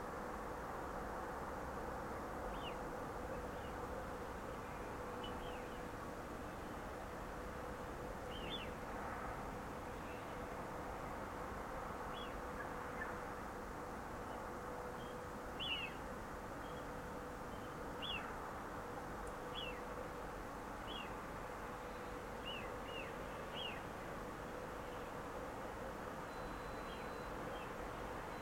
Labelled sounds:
Eurasian Wigeon (Mareca penelope)
- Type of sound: nocturnal flight call
- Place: Moeskroen, Henegouwen, Waals Gewest, Belgium
- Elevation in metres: 40
- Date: 2020-11-05 20:30